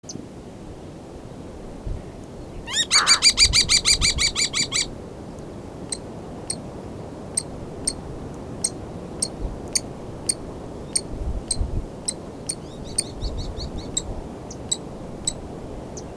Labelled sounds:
Common Kestrel (Falco tinnunculus)
- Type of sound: alarm call
- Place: Priyutnoye, Priyutnenskiy rayon, Respublika Kalmykiya, Russian Federation
- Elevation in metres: 20
- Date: 2017-04-16 08:00